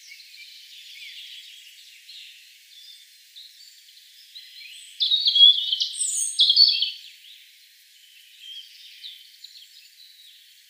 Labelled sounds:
European Robin (Erithacus rubecula)
- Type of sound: song